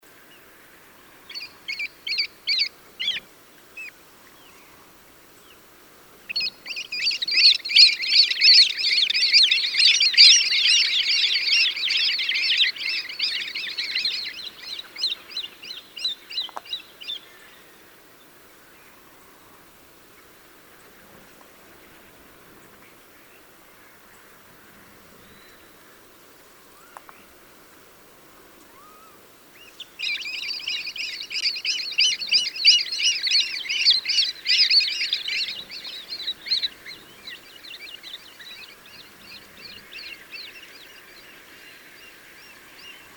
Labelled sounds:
Biscutate Swift (Streptoprocne biscutata)
- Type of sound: flight call
- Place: Serra da Capivara National Park, state of Piauí, Brazil
- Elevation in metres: 600
- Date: 2003-07-16 16:58
- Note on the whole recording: Baixão das Andorinhas. Rim of a rocky canyon in caatinga. Flock of 20-30 birds, circling